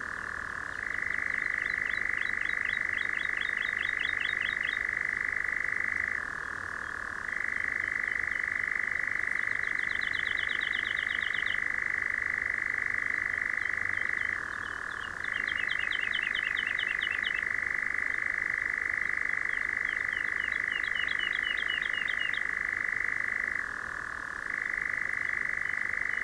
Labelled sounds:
European Nightjar (Caprimulgus europaeus)
- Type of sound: song